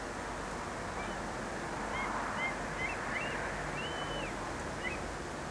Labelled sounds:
Common Gull (Larus canus)
- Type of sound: nocturnal flight call
- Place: Wijk bij Duurstede, Utrecht, Netherlands
- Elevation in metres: 4
- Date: 2020-03-16 21:28